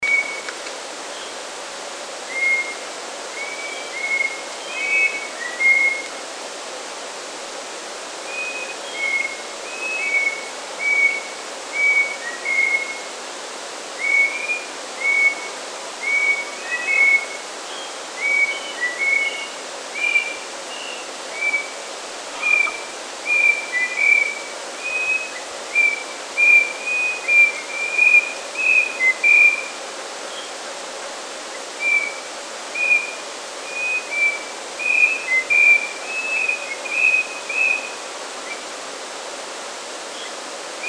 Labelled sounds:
Brush Cuckoo (Cacomantis variolosus)
- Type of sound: song
- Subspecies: addendus
- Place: Chupukama Ridge Guadalcanal 1470m, Solomon Islands
- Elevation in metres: 1460
- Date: 2015-09-15 15:25